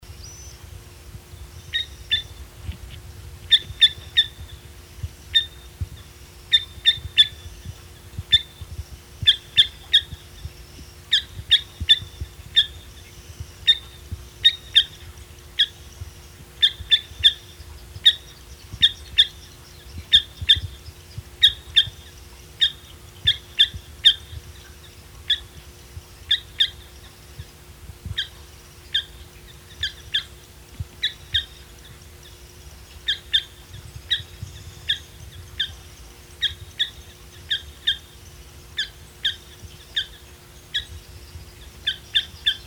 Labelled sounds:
Zimmer's Tapaculo (Scytalopus zimmeri)
- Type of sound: call
- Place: Salta: Finca El Candado, Argentina
- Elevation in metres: 2920
- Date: 2009-03-27 07:50
- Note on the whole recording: Tape ref. A 622-680, B 8-19